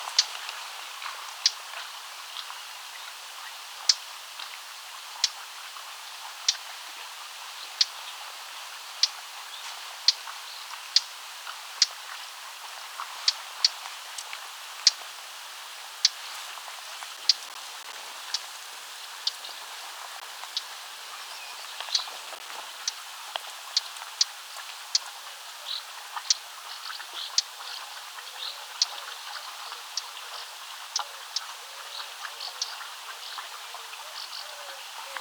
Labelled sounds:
Subalpine Warbler (Sylvia cantillans)
- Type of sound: alarm call, call
- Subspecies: iberiae
- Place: Parque Nacional de Monfragüe (near Torrejón el Rubio), Cáceres, Extremadura, Spain
- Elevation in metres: 260
- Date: 2018-07-01 07:00